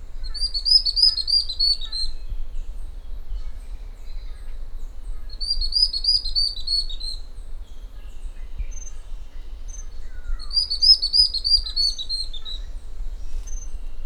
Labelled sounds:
White-bibbed Antbird (Myrmoderus loricatus)
- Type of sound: song